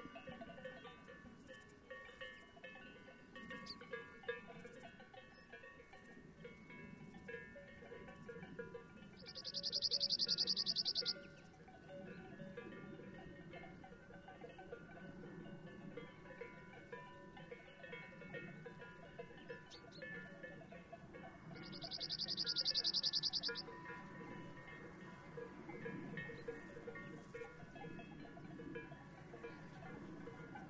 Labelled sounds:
Cirl Bunting (Emberiza cirlus)
- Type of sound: song